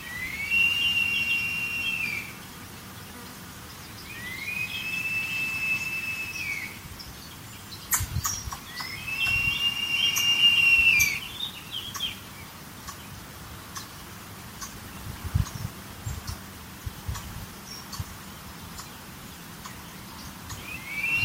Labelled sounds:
European Honey Buzzard (Pernis apivorus)
- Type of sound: call
- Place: Arrondissement d'Arles (near Fontvieille), Bouches-du-Rhône, Provence-Alpes-Côte d'Azur, France
- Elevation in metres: 20
- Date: 2021-09-11 16:32